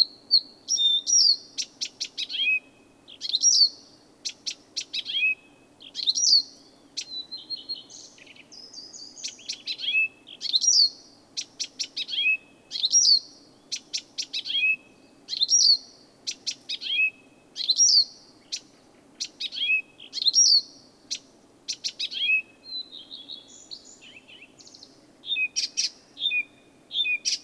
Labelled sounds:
Blyth's Reed Warbler (Acrocephalus dumetorum)